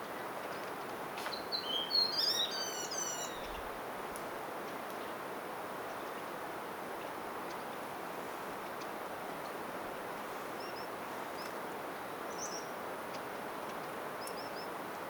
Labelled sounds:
Grey-cheeked Fulvetta (Alcippe morrisonia)
- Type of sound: song
- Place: Taiwan, Kaohsiung City
- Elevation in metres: 2400
- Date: 2020-04-14 08:36